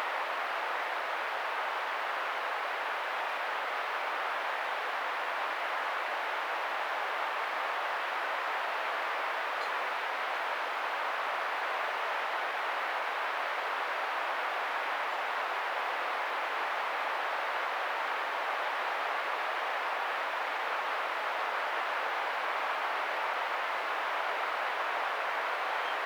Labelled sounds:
Harris's Hawk (Parabuteo unicinctus)